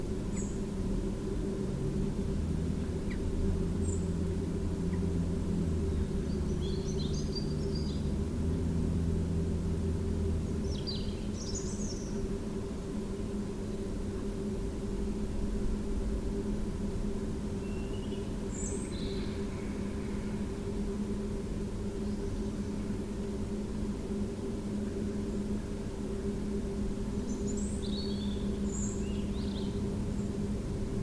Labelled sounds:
European Robin (Erithacus rubecula)
- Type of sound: song
- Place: Roosendaal, Roosendaal, Noord-Brabant, Netherlands
- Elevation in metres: 10
- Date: 2020-09-30 19:29